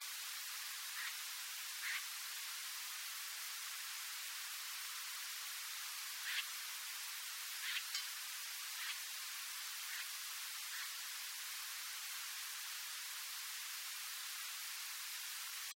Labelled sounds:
Common Snipe (Gallinago gallinago)
- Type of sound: nocturnal flight call
- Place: Bremerhaven, Bremen, Germany
- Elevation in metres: 10
- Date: 2021-05-02 03:00